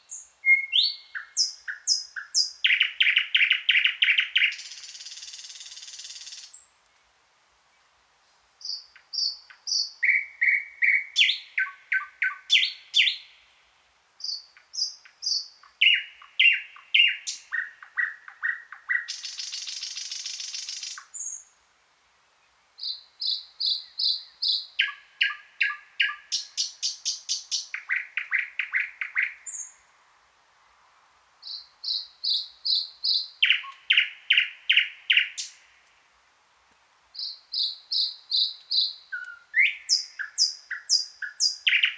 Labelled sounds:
Thrush Nightingale (Luscinia luscinia)
- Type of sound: song